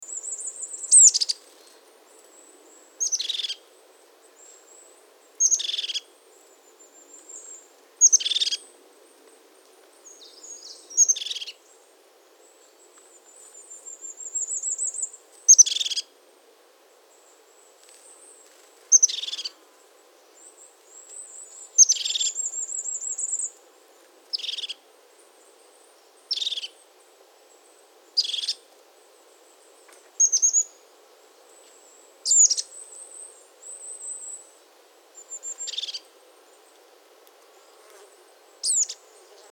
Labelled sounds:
European Crested Tit (Lophophanes cristatus)
- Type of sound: call of independent juvenile and classical calls
- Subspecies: mitratus
- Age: juvenile
- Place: Forêt Domaniale de Rambouillet (near Gambaiseuil), Yvelines, Île-de-France, France
- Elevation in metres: 160
- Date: 2013-08-12 11:00
- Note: This independent juvenile first utters a typical independent juvenile call ( see XC144921), and after, typical adult calls. And again at 0:31.8 and 0:38 a typical independant juvenile call